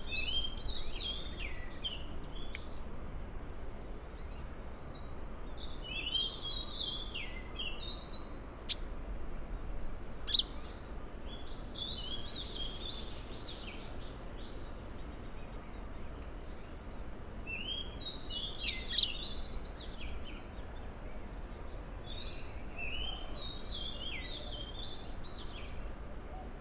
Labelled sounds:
Brown-throated Sunbird (Anthreptes malacensis)
- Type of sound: call